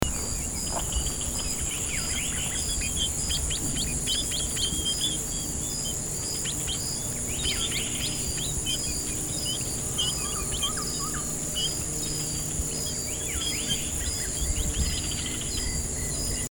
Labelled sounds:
Chestnut Munia (Lonchura atricapilla)
- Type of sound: flight call
- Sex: female, male
- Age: adult
- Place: Kinabatangan District (near Kinabatangan), Bahagian Sandakan, Sabah, Malaysia
- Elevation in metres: 10
- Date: 2022-05-27 07:00